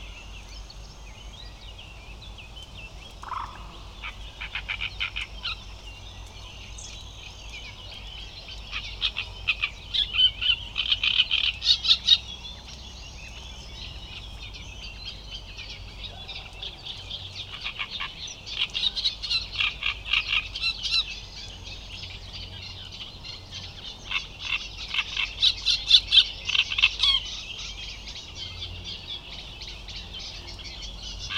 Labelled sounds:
Great Reed Warbler (Acrocephalus arundinaceus)
- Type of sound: song